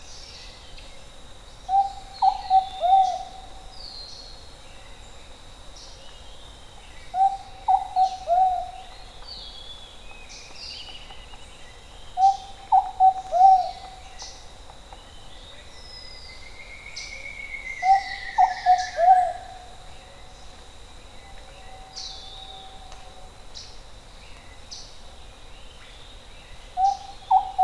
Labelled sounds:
Short-billed Pigeon (Patagioenas nigrirostris)
- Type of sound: song
- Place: Bonampak, Chiapas, Mexico
- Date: 2003-04-11 10:45
- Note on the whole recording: ID certainty 100%. (Archiv. tape 164 side A track 37 seq. A)